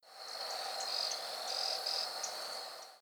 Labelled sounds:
Delicate Prinia (Prinia lepida)
- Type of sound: call
- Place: Yumurtalık Lagünleri Milli Parkı (Halep çamı ormanı), Adana, Turkey
- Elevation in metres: 0
- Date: 2020-12-13 16:40